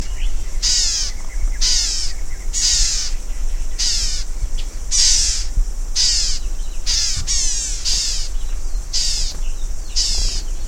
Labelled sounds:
White-lored Gnatcatcher (Polioptila albiloris)
- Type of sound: alarm call
- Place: Tecomavaca, LA Cañada, Oaxaca, Mexico
- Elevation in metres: 700
- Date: 2009-06-27 13:00